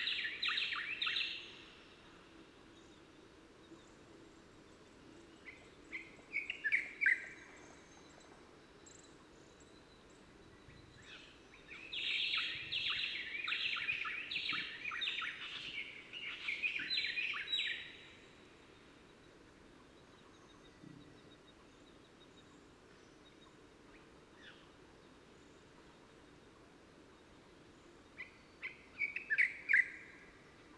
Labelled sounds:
Bronzed Drongo (Dicrurus aeneus)
- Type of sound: song